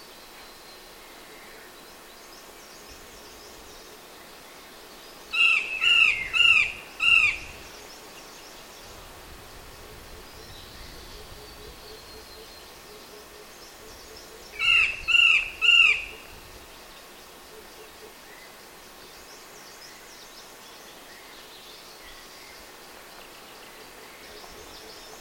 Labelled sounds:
Barred Laughingthrush (Ianthocincla lunulata)